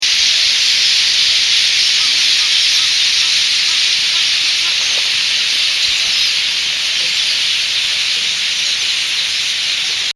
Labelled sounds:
Red-billed Quelea (Quelea quelea)
- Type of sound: flight call
- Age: adult
- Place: Namutoni, Etosha National Park, Namibia
- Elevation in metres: 1100
- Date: 2010-07-24 19:00
- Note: Evening at the Namutoni waterhole. Recorded as video on Canon Ixus 80 .avi file; sound track stripped out via MPEG Streamclip in aiff format; normalized; converted to mp3